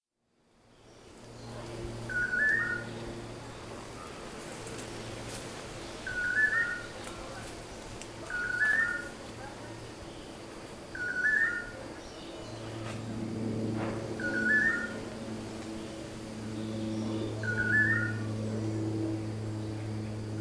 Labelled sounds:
Long-tailed Manakin (Chiroxiphia linearis)
- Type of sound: song
- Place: Children's Eternal Rain Forest Bajo del Tigre, Costa Rica
- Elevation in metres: 1400
- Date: 2015-07-22 13:30
- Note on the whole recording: Not seen. Sounds very like two birds calling in near-perfect unison. This/these individual(s) calling for over 4 mins virtually incessantly from very dense secondary growth in from trail